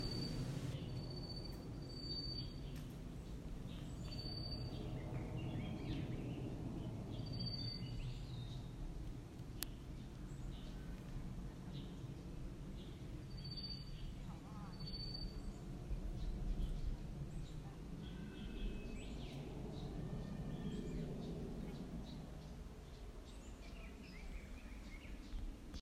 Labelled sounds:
Rufous-faced Warbler (Abroscopus albogularis)
- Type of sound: song
- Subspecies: fulvifacies
- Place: Hangzhou Botanical Garden (灵峰探梅), China
- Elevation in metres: 20
- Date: 2018-03-25 11:30
- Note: Heard in the bamboo forest